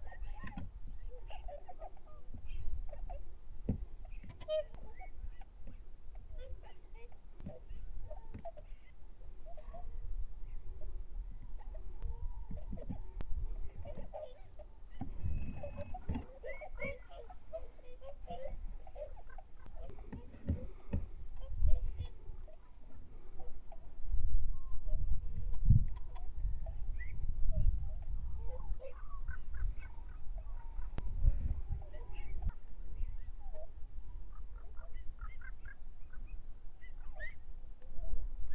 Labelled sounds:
Tundra Swan (Cygnus columbianus)
- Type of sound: call